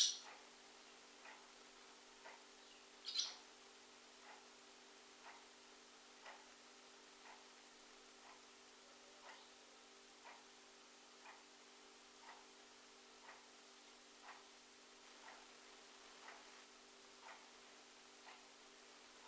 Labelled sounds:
Barn Swallow (Hirundo rustica)